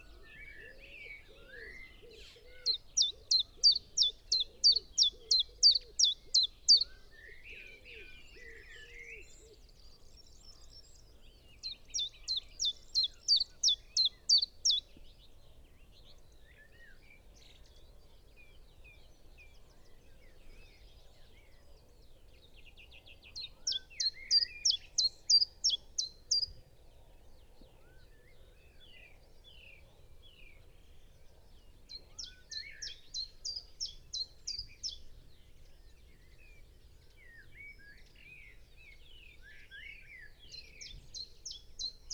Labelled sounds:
Common Chiffchaff (Phylloscopus collybita)
- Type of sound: song
- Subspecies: collybita
- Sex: male
- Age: adult
- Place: Ryedale District (near West Lutton), North Yorkshire, England, United Kingdom
- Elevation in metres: 80
- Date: 2023-04-30 07:19